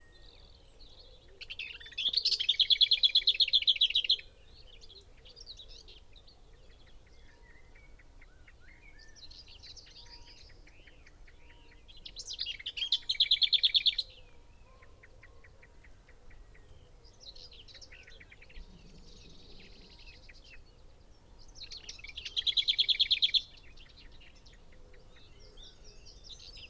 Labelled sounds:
Lesser Whitethroat (Curruca curruca)
- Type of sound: song
- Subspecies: curruca
- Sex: male
- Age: adult
- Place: Ryedale District (near Helperthorpe), North Yorkshire, England, United Kingdom
- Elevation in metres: 80
- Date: 2023-05-14 05:40